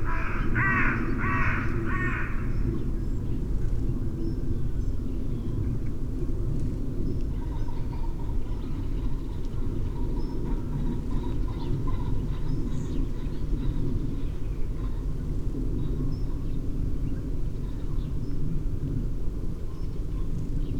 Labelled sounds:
Carrion Crow (Corvus corone)